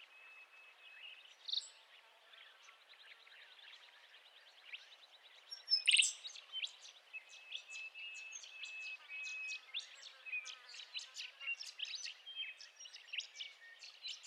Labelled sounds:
Rufous Songlark (Cincloramphus mathewsi)
- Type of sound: song